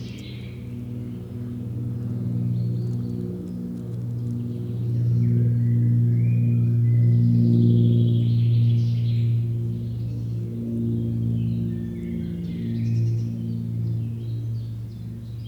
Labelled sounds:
Common Blackbird (Turdus merula)
- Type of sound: call